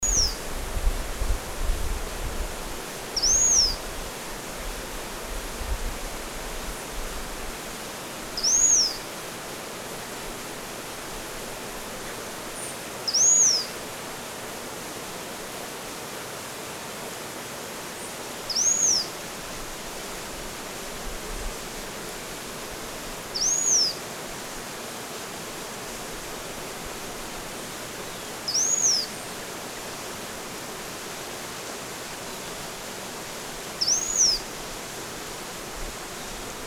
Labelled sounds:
Slaty-backed Chat-Tyrant (Ochthoeca cinnamomeiventris)
- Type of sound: song
- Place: Gachalá, Cundinamarca, Colombia
- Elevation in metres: 2100
- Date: 2018-05-05 13:28